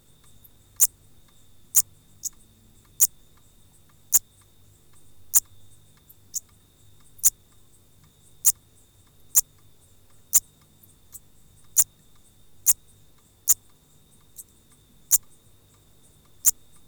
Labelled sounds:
Epirus Marbled Bush-cricket (Eupholidoptera epirotica)
- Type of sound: calling song